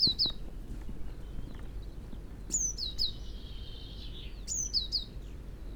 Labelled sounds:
Great Tit (Parus major)
- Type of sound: call
- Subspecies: newtoni
- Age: adult
- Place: Ryedale District, (near West Heslerton), North Yorkshire, England, United Kingdom
- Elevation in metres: 140
- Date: 2021-02-26 08:06
- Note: Great tit call ... dpa 4060s in parabolic to MixPre3 ... not edited ... background noise ... footfall